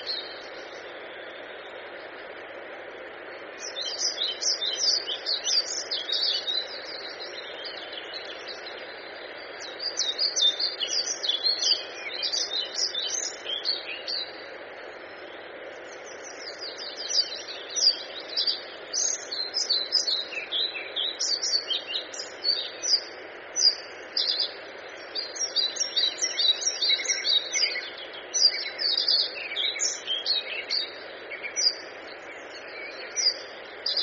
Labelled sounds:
European Pied Flycatcher (Ficedula hypoleuca)
- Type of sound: song